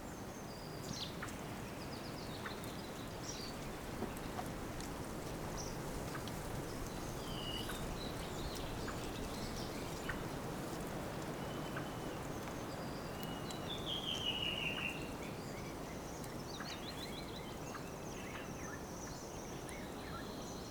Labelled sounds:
Redwing (Turdus iliacus)
- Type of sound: song